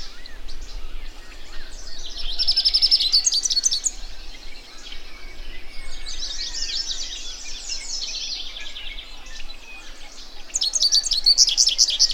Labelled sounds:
American Goldfinch (Spinus tristis)
- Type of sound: song